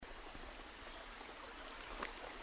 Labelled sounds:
Malabar Whistling Thrush (Myophonus horsfieldii)
- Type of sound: flight call
- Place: Betki-Khandola, North Goa, Goa, India
- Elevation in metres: 50
- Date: 2015-11-01 09:30
- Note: single note